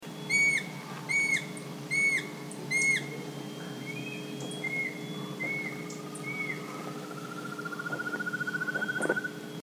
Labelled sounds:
Yellow-browed Woodpecker (Piculus aurulentus)
- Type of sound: song
- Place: Pico da Caledônia, Nova Friburgo, RJ, Brazil
- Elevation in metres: 1800
- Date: 2014-09-28 14:27
- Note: Noise below 100Hz filtered